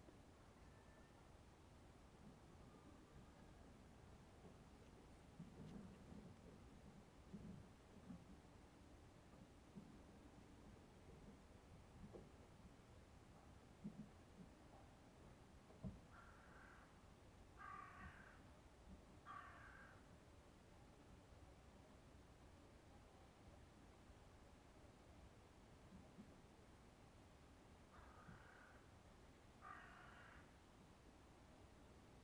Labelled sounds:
Carrion Crow (Corvus corone)
- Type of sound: call